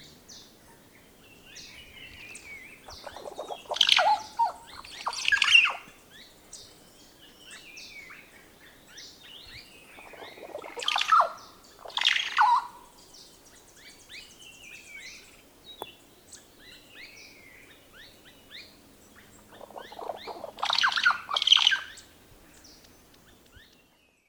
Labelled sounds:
Russet-backed Oropendola (Psarocolius angustifrons)
- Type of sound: song